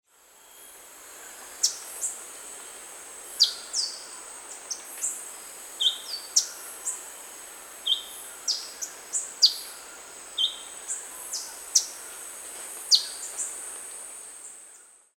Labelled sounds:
White-vented Euphonia (Euphonia minuta)
- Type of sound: call, calls
- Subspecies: humilis
- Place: Esmeraldas: Playa de Oro, foothill zone ca. 7 km E of village, Río Santiago, Ecuador
- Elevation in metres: 130
- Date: 1997-04-30